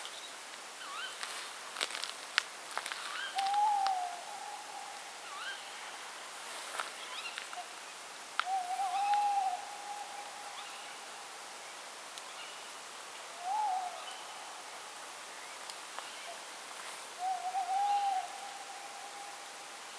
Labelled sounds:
Tawny Owl (Strix aluco)
- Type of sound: call, song
- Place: Eglisau, Bülach, Zürich, Switzerland
- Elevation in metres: 340
- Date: 2020-04-03 21:01